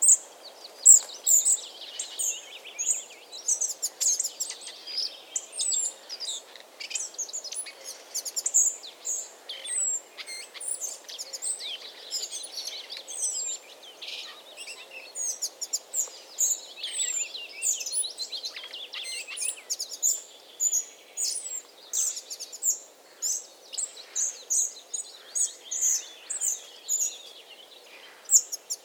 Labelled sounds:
Spotted Flycatcher (Muscicapa striata)
- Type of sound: song